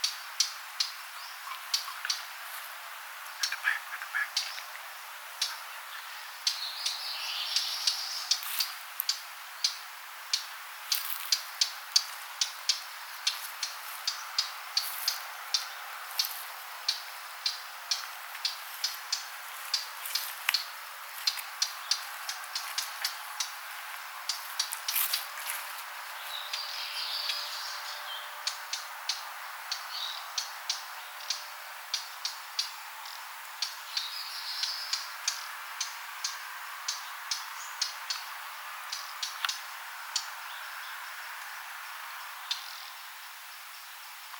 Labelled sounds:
Dusky Warbler (Phylloscopus fuscatus)
- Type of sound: call